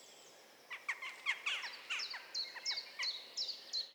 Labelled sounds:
Western Jackdaw (Coloeus monedula)
- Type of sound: call
- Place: Gießen (near Hungen), Gießen, Hessen, Germany
- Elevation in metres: 240
- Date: 2021-04-01 11:00